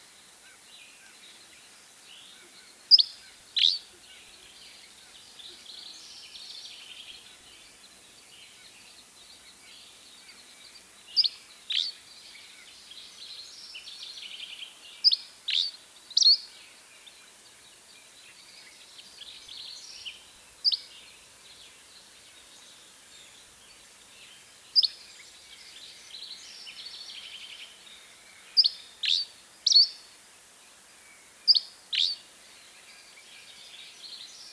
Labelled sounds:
American Dusky Flycatcher (Empidonax oberholseri)
- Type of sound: song